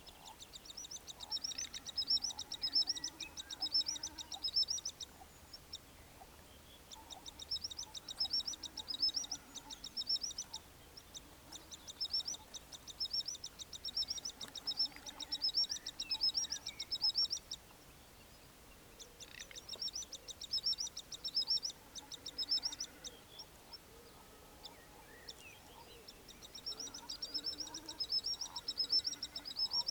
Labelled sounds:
Common Sandpiper (Actitis hypoleucos)